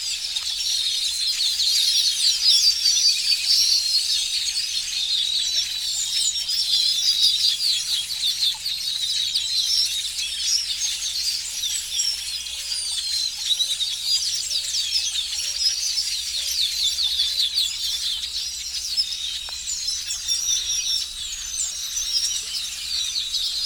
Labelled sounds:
Chestnut-capped Blackbird (Chrysomus ruficapillus)
- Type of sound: call, song
- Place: inland from Joinville ('Santo do Pirai'), Santa Catarina [approx location], Brazil
- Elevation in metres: 10
- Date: 2017-08-30 10:43
- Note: a group of approx. 50 individuals